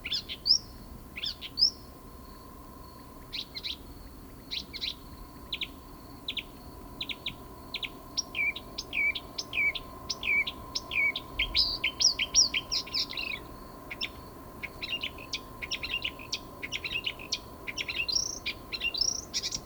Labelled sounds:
Marsh Warbler (Acrocephalus palustris)
- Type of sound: song